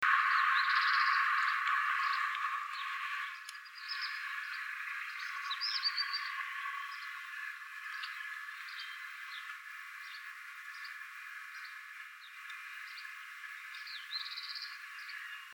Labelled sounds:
Black Redstart (Phoenicurus ochruros)
- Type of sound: call
- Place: Bobingen / Schwettinger -in Bayern, Germany
- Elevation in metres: 516
- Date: 2019-07-18